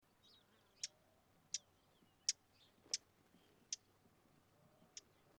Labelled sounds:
Lesser Whitethroat (Curruca curruca)
- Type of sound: call
- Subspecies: halimodendri
- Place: Al Madinah Province, Saudi Arabia
- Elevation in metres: 90
- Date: 2018-11-10 06:30
- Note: This call sounded distinctly to the Lesser Whitethroats I normally hear in the UK